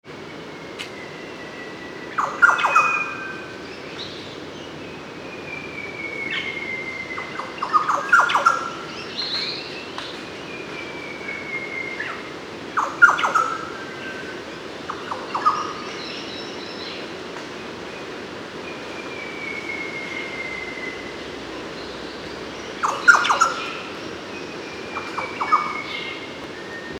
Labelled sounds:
Green Oriole (Oriolus flavocinctus)
- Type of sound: song
- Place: Mangrove Boardwalk, Cairns Qld, Australia
- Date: 2011-12-21 10:23